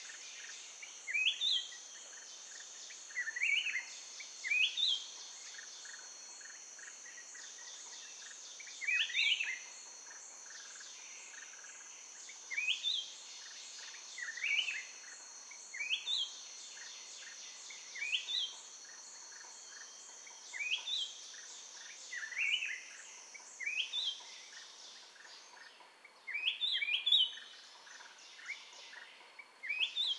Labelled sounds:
Black-crested Bulbul (Rubigula flaviventris)
- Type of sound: call, song
- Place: Doi Chiang Dao checkpoint Rd, Thailand
- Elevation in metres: 1100
- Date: 2019-05-07 10:50